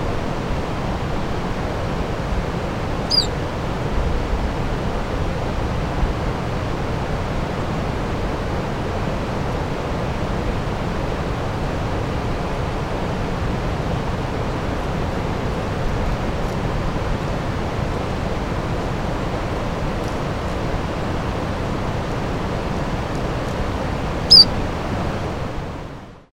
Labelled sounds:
Puna Thistletail (Asthenes helleri)
- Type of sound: call